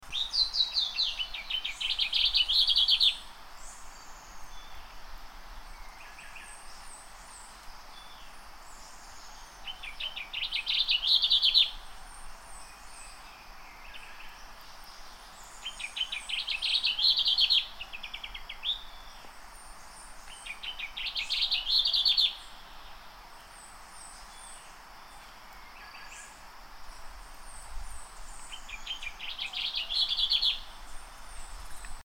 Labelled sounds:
Two-banded Warbler (Myiothlypis bivittata)
- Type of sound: song
- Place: Lower Manu Road, Cuzco, Peru
- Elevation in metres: 1000
- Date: 2011-11-05 10:10